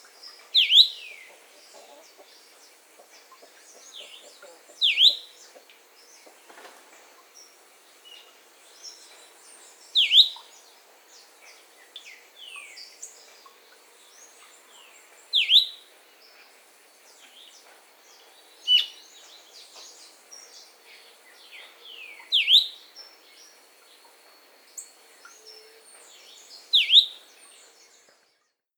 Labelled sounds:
Thick-billed Euphonia (Euphonia laniirostris)
- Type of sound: call
- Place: Mana Dulce, Cundinamarca, Colombia
- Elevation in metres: 380
- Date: 2020-03-25 14:00